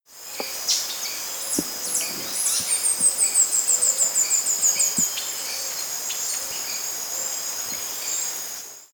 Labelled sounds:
Plain-bellied Emerald (Chrysuronia leucogaster)
- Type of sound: flight call, song
- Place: Route de Guatemala (Kourou), French Guiana
- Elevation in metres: 10
- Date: 2020-07-31 17:30